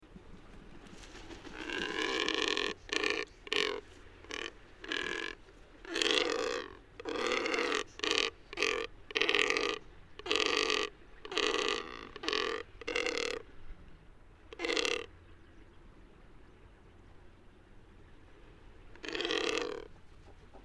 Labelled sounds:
Rock Shag (Leucocarbo magellanicus)
- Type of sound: call
- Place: Punta Delgada, XII Region, Chile
- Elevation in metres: 0
- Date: 2011-10-26 11:00
- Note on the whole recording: natural vocalization; calls from various birds in a large colony on seaside cliffs. Most calls given by one of a pair as it flew into the colony, then by both of the pair shortly after. Birds sitting on the cliff for any length of time rarely made any noise